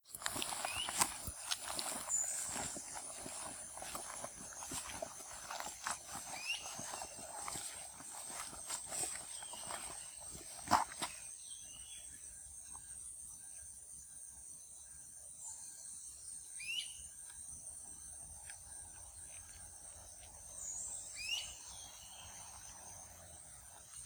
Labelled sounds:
Great Crested Flycatcher (Myiarchus crinitus)
- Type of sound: call
- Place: Amatique Bay Resort & Marina, Izabal, Guatemala
- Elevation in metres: 10
- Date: 2015-05-17 10:00